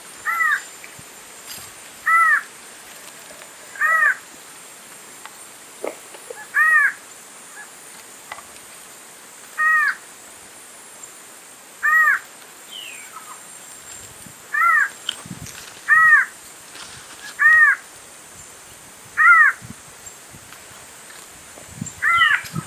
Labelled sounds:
Variable Antshrike (Thamnophilus caerulescens)
- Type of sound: call